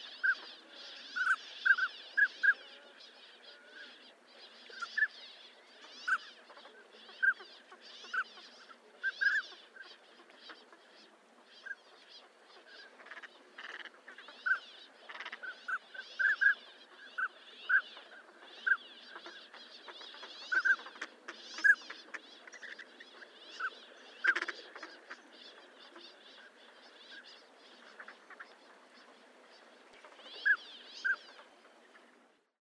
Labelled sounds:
Northern Pintail (Anas acuta)
- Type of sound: call